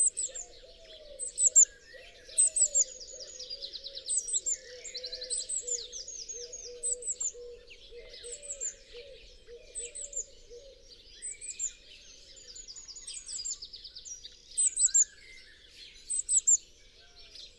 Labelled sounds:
Eurasian Blue Tit (Cyanistes caeruleus)
- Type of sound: song
- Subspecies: obscurus
- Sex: male
- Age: adult
- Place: Ryedale District (near Helperthorpe), North Yorkshire, England, United Kingdom
- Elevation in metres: 80
- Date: 2020-04-12 05:53
- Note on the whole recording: Blue tit song ... dpa 4060s in parabolic to MixPre 3 ... not filtered ... background noise